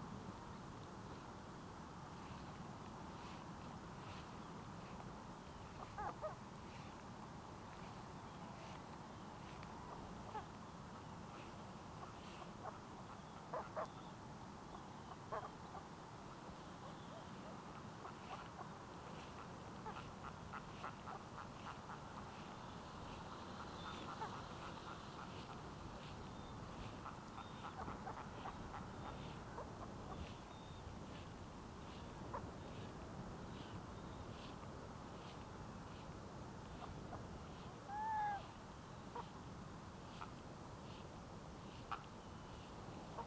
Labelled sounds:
Red-throated Loon (Gavia stellata)